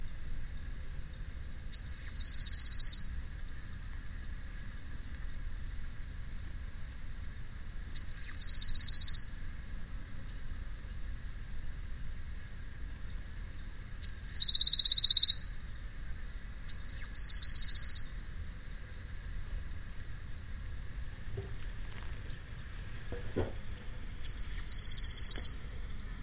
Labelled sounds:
Bewick's Wren (Thryomanes bewickii)
- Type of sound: song
- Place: San agustin Etla, Pequeña colina, Mexico
- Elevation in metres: 1700
- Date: 2014-03-03 07:00